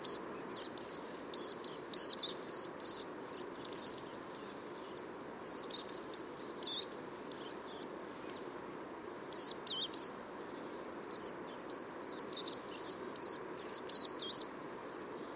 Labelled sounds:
Coal Tit (Periparus ater)
- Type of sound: alarm call
- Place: Saint-Pierre-d'Entremont, Isère, Rhône-Alpes, France
- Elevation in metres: 1500
- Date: 2015-12-26 16:00